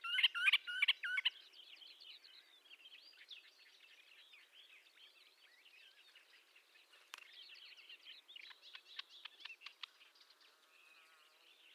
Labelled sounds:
Thick-billed Warbler (Arundinax aedon)
- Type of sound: song